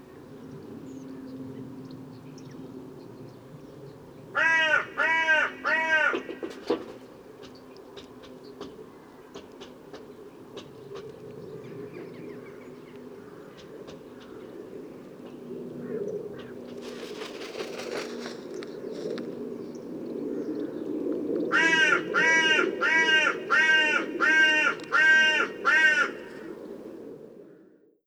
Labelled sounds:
Hooded Crow (Corvus cornix)
- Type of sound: call